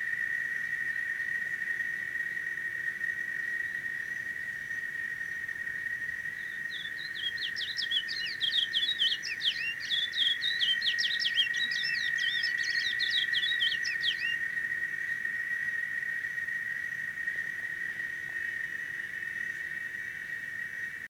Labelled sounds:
Thick-billed Seed Finch (Sporophila funerea)
- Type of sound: song